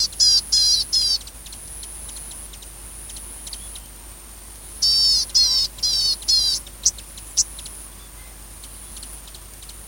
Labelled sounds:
Ashy Prinia (Prinia socialis)
- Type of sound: alarm call
- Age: adult
- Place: Chennai, Kanchipuram, Tamil Nadu, India
- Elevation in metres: 0
- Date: 2020-10-10 10:30